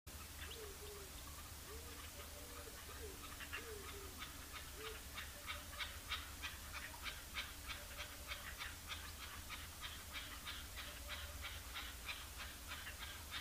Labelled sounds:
Red-legged Partridge (Alectoris rufa)
- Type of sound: call
- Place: la lantejuela, sevilla, andalucía, Spain
- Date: 2016-04-07